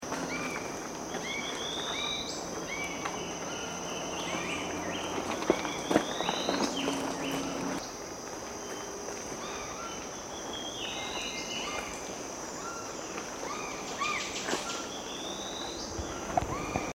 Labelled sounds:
Yellow-breasted Boatbill (Machaerirhynchus flaviventer)
- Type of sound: alarm call
- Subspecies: xanthogenys
- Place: lower trail above powerstation, Tabubil, Western Province, Papua New Guinea
- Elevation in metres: 550
- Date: 1996-08-09
- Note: Reference: NG4: 58:30-1:00:30